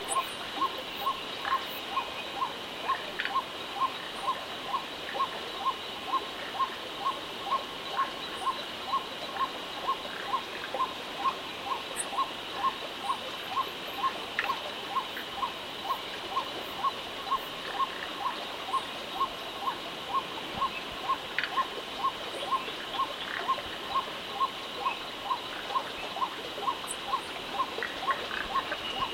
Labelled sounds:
White-breasted Waterhen (Amaurornis phoenicurus)
- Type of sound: call
- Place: Gede Pangrango National Park, West Java Province, Java, Indonesia
- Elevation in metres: 1650
- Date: 2015-03-20 18:30
- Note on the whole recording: Probably this species, comparing with XC191244 and XC188426. Sonogram also seems to fit. Started calling at dusk, when we were going up to "Air Terjun", when we got back still calling. At the "Swamp"